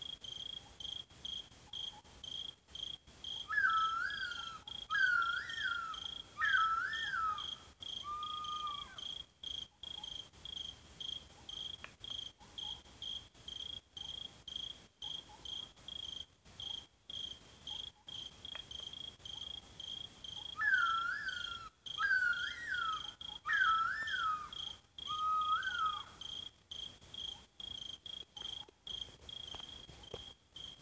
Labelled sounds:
Sri Lanka Bay Owl (Phodilus assimilis)
- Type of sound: call